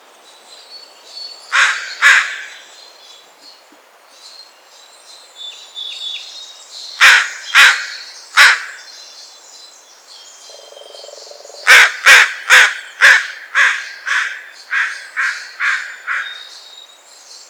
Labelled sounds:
American Crow (Corvus brachyrhynchos)
- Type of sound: call
- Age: adult
- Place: Thornton Creek Ravine, Seattle, King County, Washington, United States
- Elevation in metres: 60
- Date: 2020-04-19 06:34
- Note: Bird Flying overhead